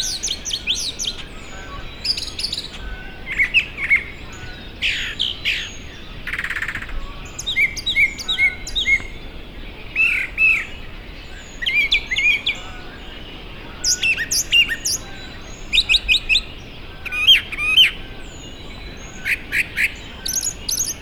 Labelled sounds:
Brown Thrasher (Toxostoma rufum)
- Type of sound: song